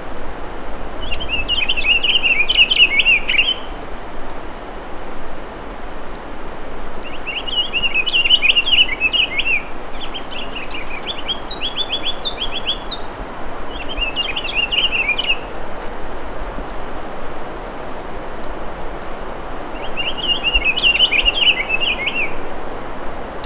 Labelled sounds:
Pine Grosbeak (Pinicola enucleator)
- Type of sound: song